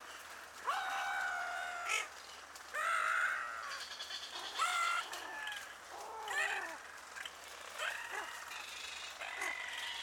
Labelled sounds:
Silver Gull (Chroicocephalus novaehollandiae)
- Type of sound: call
- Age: adult
- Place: Wilson Island, Queensland, Australia
- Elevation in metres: 10
- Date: 2007-10-30 16:00
- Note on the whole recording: calls from pair